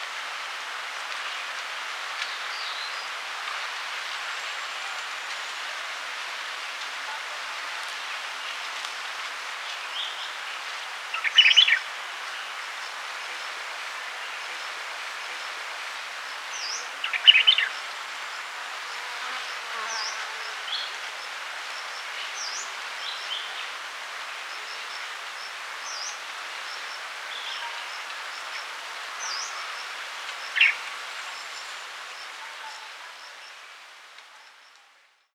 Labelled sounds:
Brown-breasted Bulbul (Pycnonotus xanthorrhous)
- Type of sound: song
- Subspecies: xanthorrhous
- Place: Phu Chi Fah, Tambon Tap Tao, Amphoe Thoeng, Chang Wat Chiang Rai, Thailand
- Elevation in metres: 1600
- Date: 2023-12-17 15:03